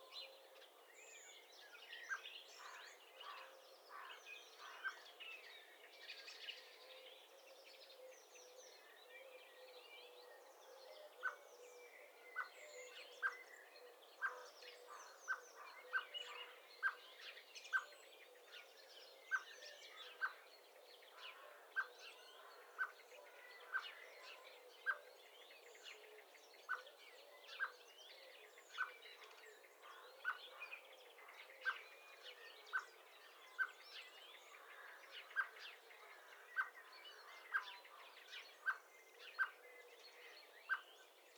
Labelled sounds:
Common Blackbird (Turdus merula)